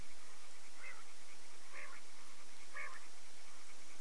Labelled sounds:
Common Quail (Coturnix coturnix)
- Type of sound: nocturnal flight call
- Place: Lawki Swamp, Biebrza NP, Gm. Trzcianne, moniecki, podlaskie, Poland
- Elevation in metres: 100
- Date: 2020-06-15 23:50
- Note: automatic recording